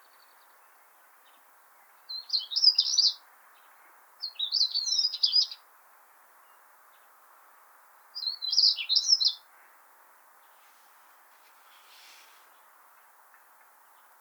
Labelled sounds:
European Stonechat (Saxicola rubicola)